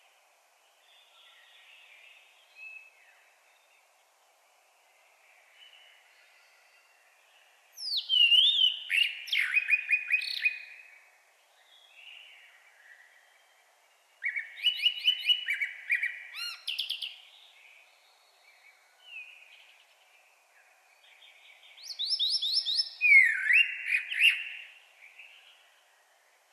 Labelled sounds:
Chinese Blackbird (Turdus mandarinus)